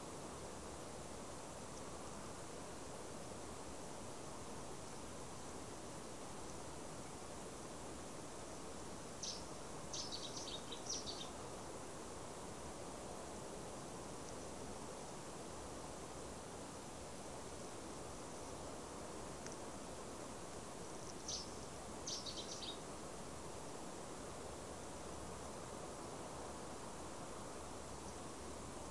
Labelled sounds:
Cetti's Warbler (Cettia cetti)
- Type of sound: song